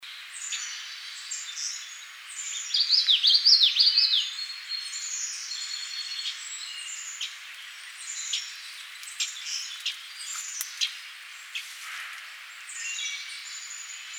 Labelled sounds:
Common Yellowthroat (Geothlypis trichas)
- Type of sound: call, song
- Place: W Lancaster, Lancaster Co., Pennsylvania, United States
- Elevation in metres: 130
- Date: 2012-05-09 10:20
- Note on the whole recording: Natural song and calls from a male in dense patch of willows. After these songs, it hopped up to 4m and ceased vocalizing